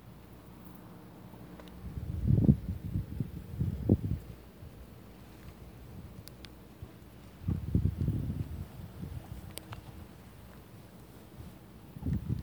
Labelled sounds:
Lesser Roadrunner (Geococcyx velox)